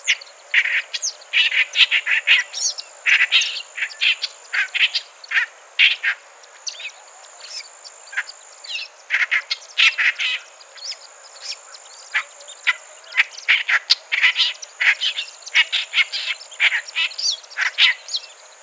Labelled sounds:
Clamorous Reed Warbler (Acrocephalus stentoreus)
- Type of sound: Song